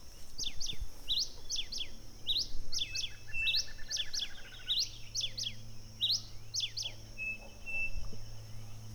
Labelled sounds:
Grey Pileated Finch (Coryphospingus pileatus)
- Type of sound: song
- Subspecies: pileatus
- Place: Rio João Mendes, Niterói, Rio de Janeiro, Brazil
- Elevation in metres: 0
- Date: 2019-10-07 07:45